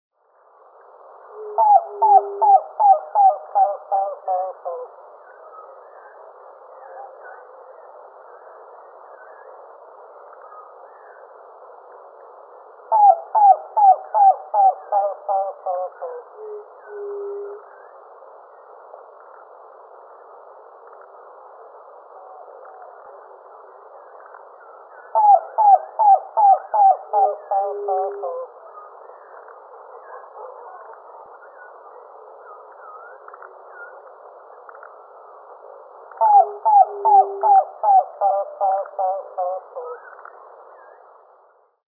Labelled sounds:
Dark-billed Cuckoo (Coccyzus melacoryphus)
- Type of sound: song
- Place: Otamendi, Campana, Buenos Aires, Argentina
- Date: 2001-11-25